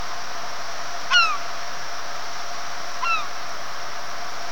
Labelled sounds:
European Herring Gull (Larus argentatus)
- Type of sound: flight call
- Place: Île-de-Sein, Finistère, Bretagne, France
- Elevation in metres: 0
- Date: 2021-09-25 08:30